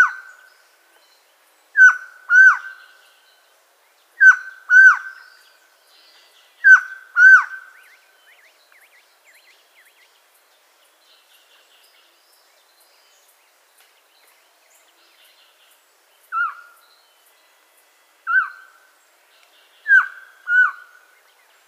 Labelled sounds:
Crested Quetzal (Pharomachrus antisianus)
- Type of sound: song